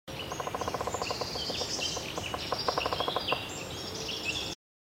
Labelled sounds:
Middle Spotted Woodpecker (Dendrocoptes medius)
- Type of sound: drumming
- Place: Germersheim (near Hördt), Karlsruhe, Rheinland-Pfalz, Germany
- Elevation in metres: 110
- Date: 2017-04-30 09:42